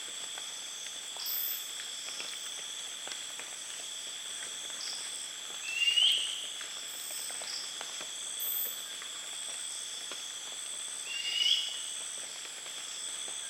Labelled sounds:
Brown Fish Owl (Ketupa zeylonensis)
- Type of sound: call